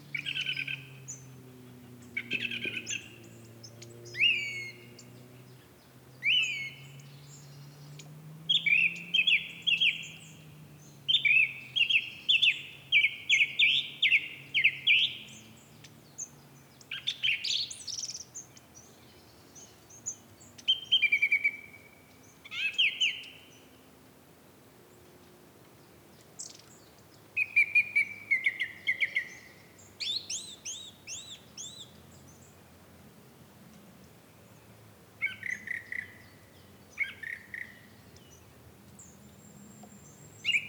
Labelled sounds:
Song Thrush (Turdus philomelos)
- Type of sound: song